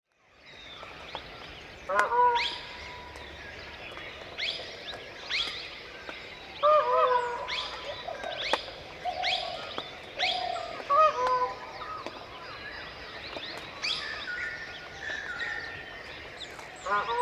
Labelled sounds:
Indian Peafowl (Pavo cristatus)
- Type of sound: alarm call
- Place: Bardiya National Park, Bardiya, Lumbini Province, Nepal
- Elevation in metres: 170
- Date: 2023-02-26 07:00